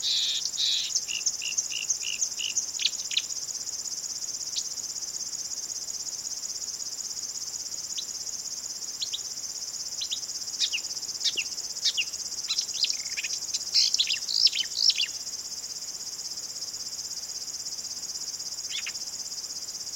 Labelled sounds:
Marsh Warbler (Acrocephalus palustris)
- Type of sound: song